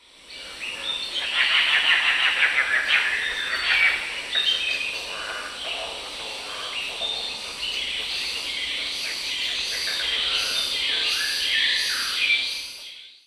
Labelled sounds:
Red-bearded Bee-eater (Nyctyornis amictus)
- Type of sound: call
- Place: Kaeng Krachan National Park, KM 26-29, Phetchaburi, Thailand
- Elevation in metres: 900
- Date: 2016-04-24 07:00